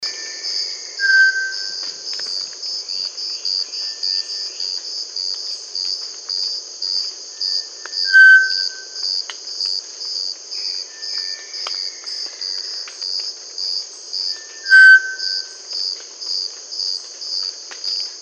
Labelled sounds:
Cinereous Tinamou (Crypturellus cinereus)
- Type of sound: advertising cll
- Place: Amazonia Lodge, Manu, Madre de Dios, Peru
- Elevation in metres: 480
- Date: 2018-05-28 08:40